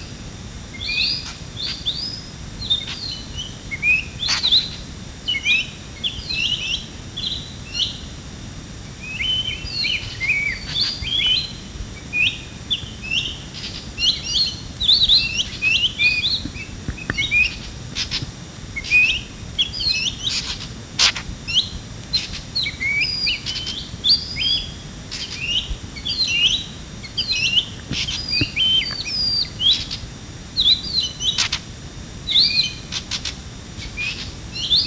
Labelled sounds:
Bronzed Drongo (Dicrurus aeneus)
- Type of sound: call